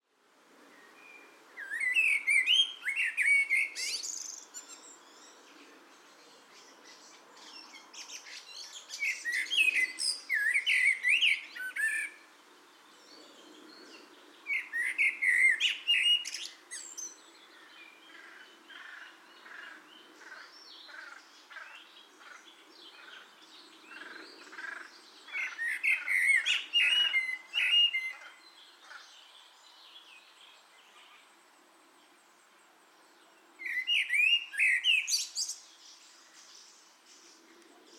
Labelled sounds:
Common Blackbird (Turdus merula)
- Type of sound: song
- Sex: male
- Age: adult
- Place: South Park (near Głogów), Dolnośląskie Voivodeship, Poland
- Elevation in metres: 110
- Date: 2023-05-14 10:40
- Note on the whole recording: the old park